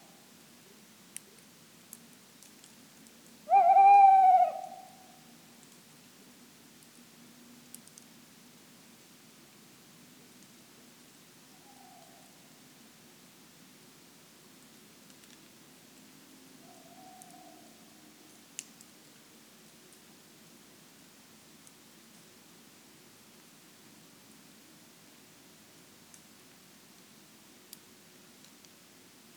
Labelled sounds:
Tawny Owl (Strix aluco)
- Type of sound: song